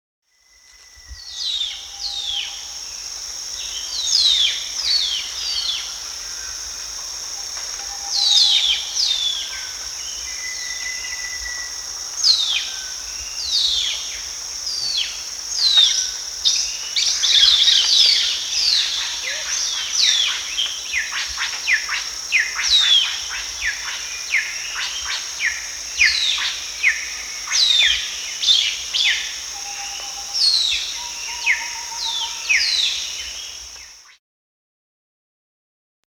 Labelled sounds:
Dusky Broadbill (Corydon sumatranus)
- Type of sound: call
- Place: Danum Valley, Sabah, Borneo, Malaysia
- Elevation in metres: 240